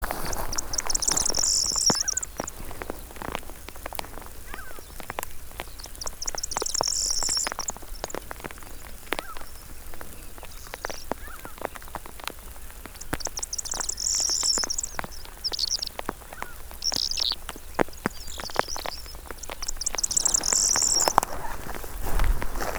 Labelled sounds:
Corn Bunting (Emberiza calandra)
- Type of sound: song
- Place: Apanasenkovskiy rayon, Stavropolskiy kray, Russian Federation
- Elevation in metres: 10
- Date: 2017-04-14 06:30